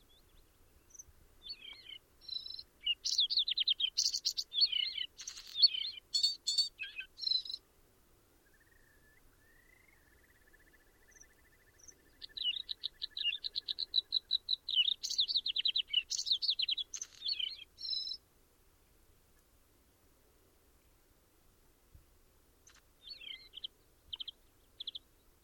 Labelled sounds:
Bluethroat (Luscinia svecica)
- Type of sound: song